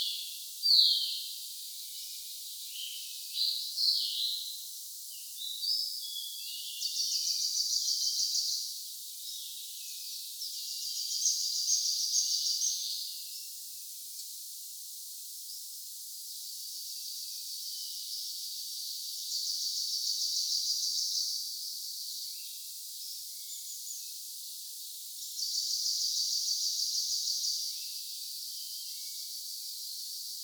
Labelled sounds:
Chapin's Apalis (Apalis chapini)
- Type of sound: song